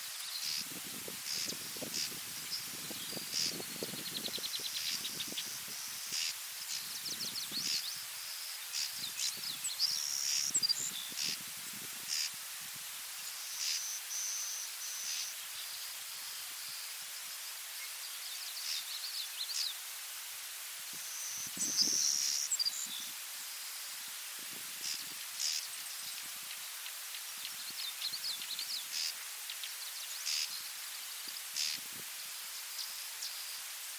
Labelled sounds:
Sedge Wren (Cistothorus stellaris)
- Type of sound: call
- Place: Foam Lake No. 276 (near Margo), Division No. 10, Saskatchewan, Canada
- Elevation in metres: 550
- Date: 2013-06-12 7:20